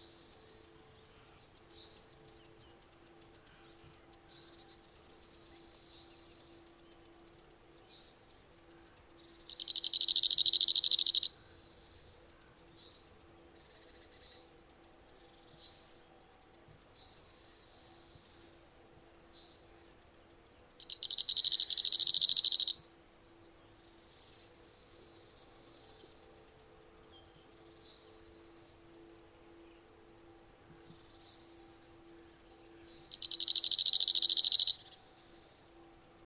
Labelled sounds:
Cirl Bunting (Emberiza cirlus)
- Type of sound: song